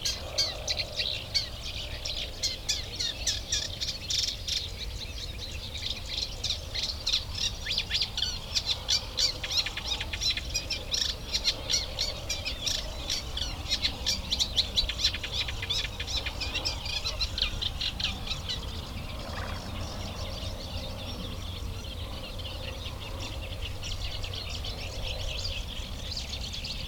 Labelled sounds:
Eurasian Reed Warbler (Acrocephalus scirpaceus)
- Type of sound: song